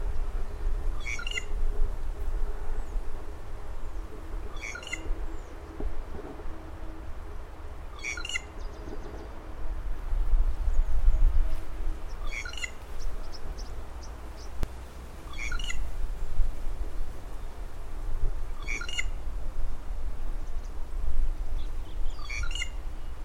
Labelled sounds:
Rufous Treepie (Dendrocitta vagabunda)
- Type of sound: call
- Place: ICRISAT, Telangana, India
- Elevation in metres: 550
- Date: 2018-10-30 10:00
- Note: Call seemed to be coming from a field of what I think were ground nuts. There was a tree overhanging the edge of the field so it isn't impossible that this bird was not on the ground, though my very strong impression at the time was that this was a ground bird. I saw nothing of it however. Bird identified after posting on Xeno-canto as a mystery bird